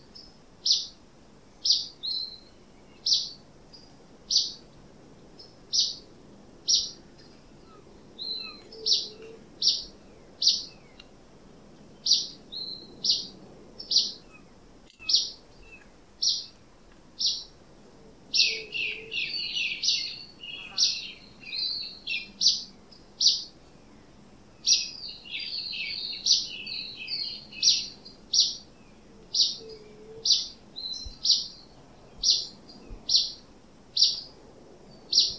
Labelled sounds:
Yellow-bellied Flycatcher (Empidonax flaviventris)
- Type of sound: call